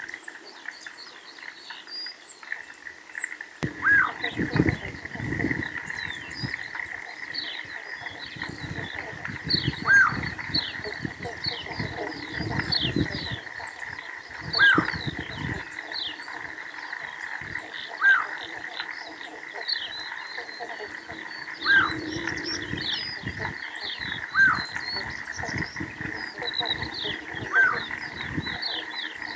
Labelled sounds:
Australian Crake (Porzana fluminea)
- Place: Balliang, Greater Geelong City, Victoria, Australia
- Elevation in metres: 130
- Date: 2022-12-01 11:00
- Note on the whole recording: The calls were heard in flooded pasture/wetland. There are two birds calling, about 40-50 m apart. One with a single note and the other with two notes. The latter starts at about 30 seconds and becomes stronger later. The birds were not visible due to dense vegetation and, although nearby, they were on a neighbour's property. The second bird sounds like a rallid. I am not sure of the ID but there are two recordings on eBird which seem to match the first bird. The one from WA seems like a good match, although that bird was also not seen